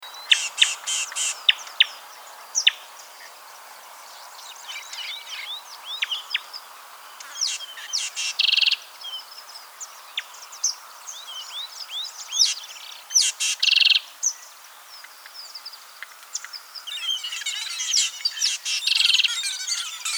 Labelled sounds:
Lesser Masked Weaver (Ploceus intermedius)
- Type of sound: call, song
- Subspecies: intermedius
- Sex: male
- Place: Road past Engikaret, Monduli, Arusha Region, Tanzania
- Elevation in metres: 1400
- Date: 2017-11-12 08:10